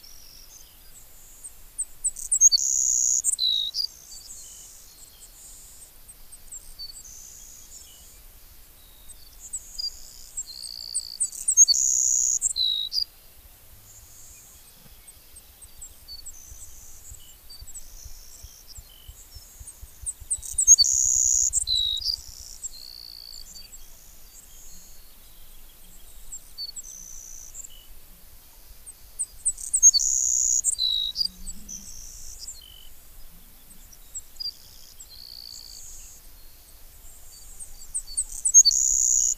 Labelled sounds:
Savannah Sparrow (Passerculus sandwichensis)
- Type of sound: song